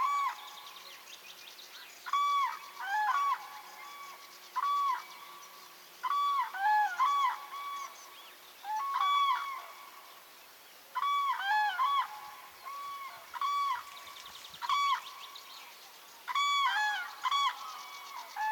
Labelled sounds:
Common Crane (Grus grus)